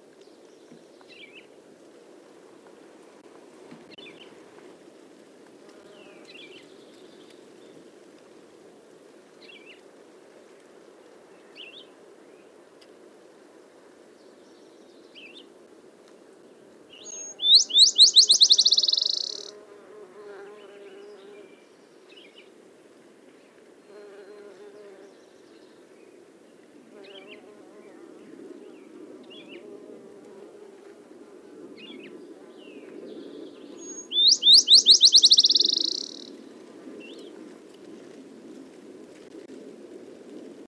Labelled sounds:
Black-chinned Sparrow (Spizella atrogularis)
- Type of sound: song